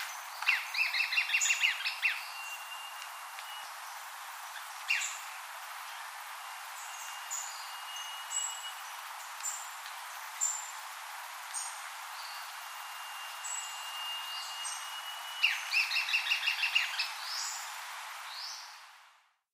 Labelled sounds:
Black-capped Piprites (Piprites pileata)
- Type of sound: song
- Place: Itatiaia National Park - Agulhas Negras road, Brazil
- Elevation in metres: 1600
- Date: 2015-12-16 10:15